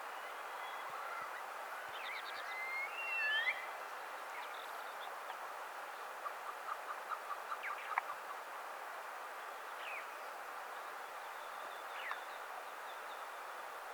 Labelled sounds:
Altai Snowcock (Tetraogallus altaicus)